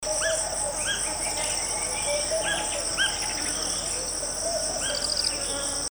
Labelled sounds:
Red-throated Bee-eater (Merops bulocki)
- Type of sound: call
- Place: Wassadougou, Tambacounda, Tambacounda, Senegal
- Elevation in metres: 20
- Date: 2017-11-17 14:00
- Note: Trying to ID the raptor-like mewling call. Lizard Buzzard maybe?